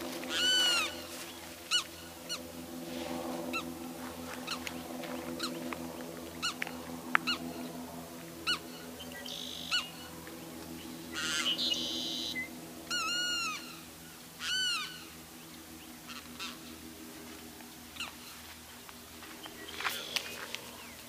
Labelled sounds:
Limpkin (Aramus guarauna)
- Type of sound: call
- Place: Loxahatchee National Wildlife Refuge, Florida, United States
- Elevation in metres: 10
- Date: 2016-03-16 10:00